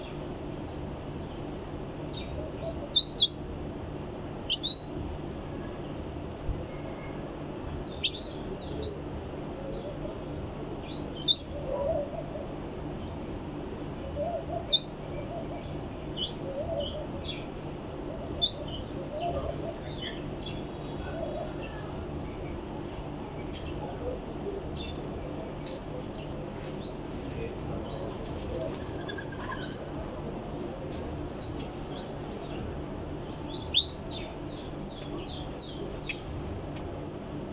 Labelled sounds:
Red-billed Firefinch (Lagonosticta senegala)
- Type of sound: call
- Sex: male, uncertain
- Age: adult
- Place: Gwarinpa Estate, Abuja, Federal Capital Territory, Nigeria
- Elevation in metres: 460
- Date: 2020-12-22 13:00